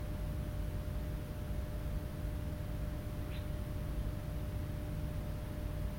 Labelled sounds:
Spotted Crake (Porzana porzana)
- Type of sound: flight call
- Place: Kleve (near Weeze), Düsseldorf, Nordrhein-Westfalen, Germany
- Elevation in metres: 30
- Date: 2021-06-12 02:07